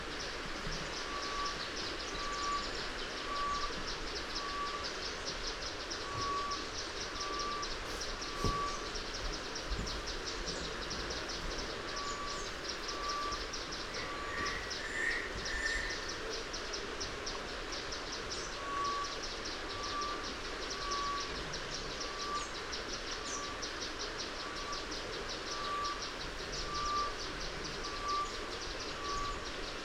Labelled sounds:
Grey-headed Bushshrike (Malaconotus blanchoti)
- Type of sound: call, song
- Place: Naro Moru River Lodge, Kieni East, Nyeri County, Kenya
- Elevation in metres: 1900
- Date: 2022-11-19 10:00
- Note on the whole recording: After about 0:15 and 0:45 another call: "Cruuii, cruiii"